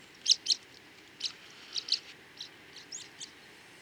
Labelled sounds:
European Rock Pipit (Anthus petrosus)
- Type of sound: alarm call
- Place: Arrondissement de Quimper (near Île-de-Sein), Finistère, Bretagne, France
- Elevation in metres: 10
- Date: 2023-10-02 09:30